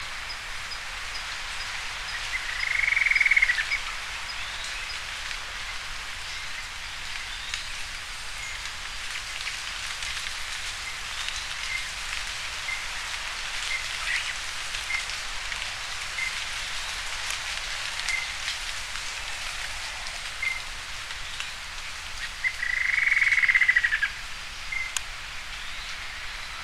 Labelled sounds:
Black-capped Antwren (Herpsilochmus atricapillus)